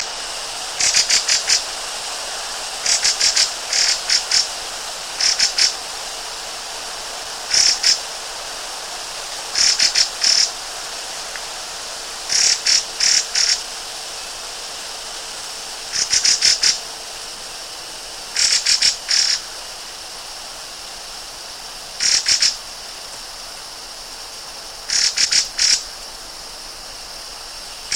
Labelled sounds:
Fruithunter (Chlamydochaera jefferyi)
- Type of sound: call
- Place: Sabah; Mt. Kinabalu National Park, Malaysia
- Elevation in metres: 1700